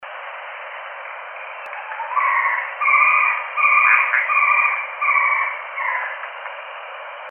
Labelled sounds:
'Santa Marta' Screech-Owl (Megascops sp)
- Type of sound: call
- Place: RNA El Dorado, Sierra de Santa Marta, Magdalena, Colombia
- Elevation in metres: 2000
- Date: 2007-08-25 21:00